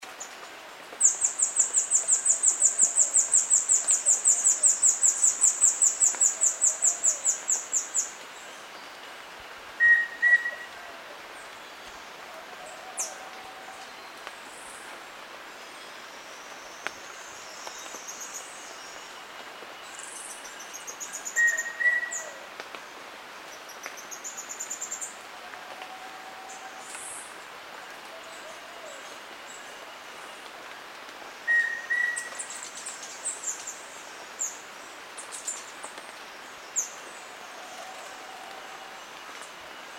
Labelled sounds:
Rusty-winged Barbtail (Premnornis guttuliger)
- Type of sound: song
- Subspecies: guttuliger
- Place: Tandayapa Bird Lodge, Tandayapa Valley, Pichincha, Ecuador
- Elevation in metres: 1850
- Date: 2007-03-06 06:26